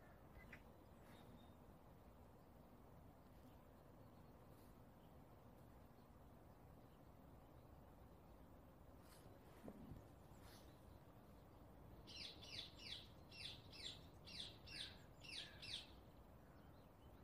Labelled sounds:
Rose-ringed Parakeet (Psittacula krameri)
- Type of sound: call